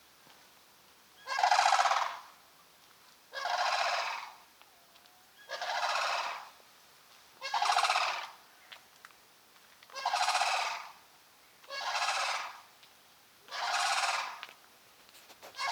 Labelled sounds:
Sandhill Crane (Antigone canadensis)
- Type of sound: call
- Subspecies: pratensis
- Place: Avon Park Air Force Range, Avon Park, Polk County, Florida, United States
- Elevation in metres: 20
- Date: 2016-11-13 07:00
- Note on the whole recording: Natural vocalizations Recorded using Nokia Lumia 635 with Audio Recorder HiFi app; edited with Audacity: high-pass filter and volume amplification